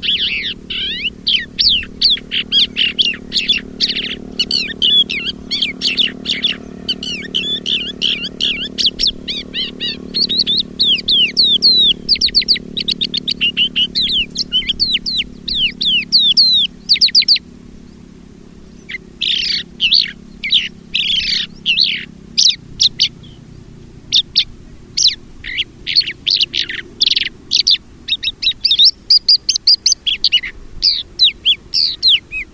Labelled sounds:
Sykes's Lark (Galerida deva)
- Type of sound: song